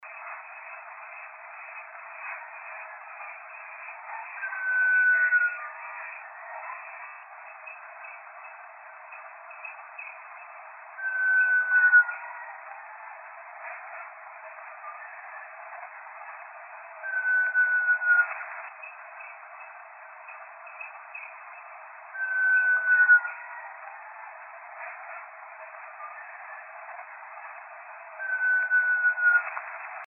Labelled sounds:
Sunbittern (Eurypyga helias)
- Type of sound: song
- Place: Finca San Jorge, Morelia/Caquetá, Colombia
- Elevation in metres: 240
- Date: 2020-07-05 06:30